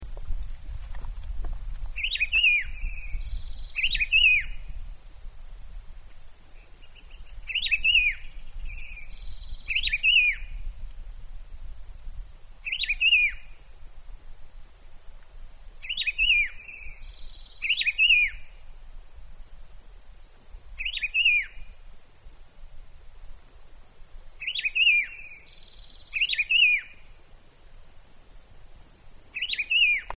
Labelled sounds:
Striped Laughingthrush (Trochalopteron virgatum)
- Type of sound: song
- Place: Mount Victoria, Myanmar
- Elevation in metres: 2000
- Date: 2011-01-18 10:00